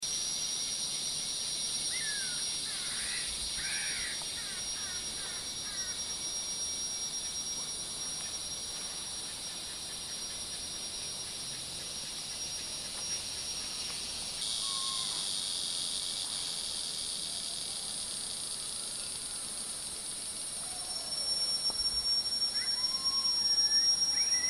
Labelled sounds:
Bornean Bristlehead (Pityriasis gymnocephala)
- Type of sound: call
- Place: Rainforest Discovery Center, Sepilok, Sabah, Borneo, Malaysia
- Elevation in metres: 30
- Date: 2009-10-12 09:00